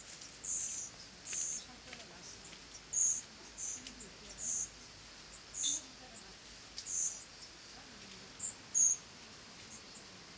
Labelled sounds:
Mediterranean Flycatcher (Muscicapa tyrrhenica)
- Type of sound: call